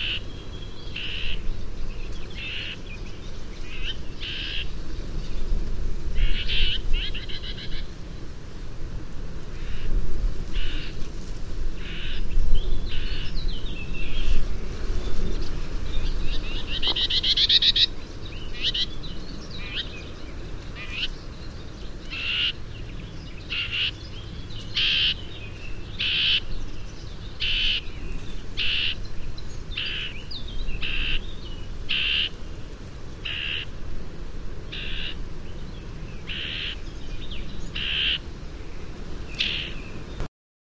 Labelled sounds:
Common Whitethroat (Curruca communis)
- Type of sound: alarm call